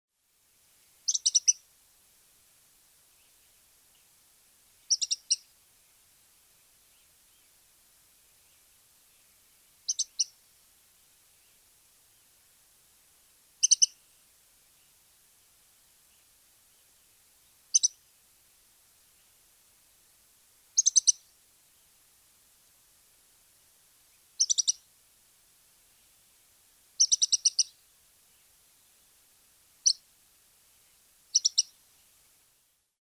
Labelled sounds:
Plain-mantled Tit-Spinetail (Leptasthenura aegithaloides)
- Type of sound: call
- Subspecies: pallida
- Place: Lago Alumine (El Puente), Villa Pehuenia, Neuquen, Argentina
- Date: 2005-01-20